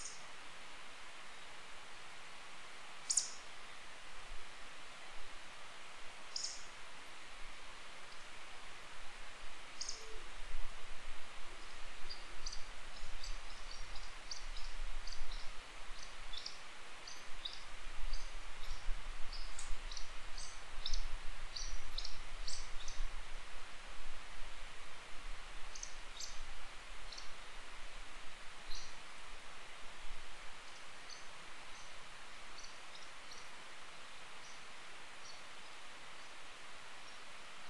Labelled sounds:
Eurasian Woodcock (Scolopax rusticola)